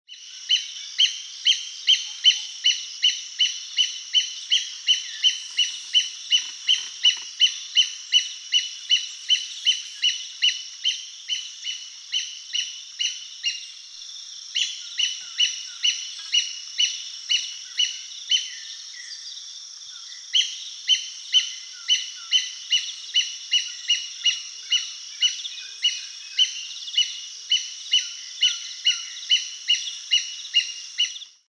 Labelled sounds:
Crowned Hornbill (Lophoceros alboterminatus)
- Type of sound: call
- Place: Arusha National Park, Arusha, Tanzania
- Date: 2019-11-08 09:30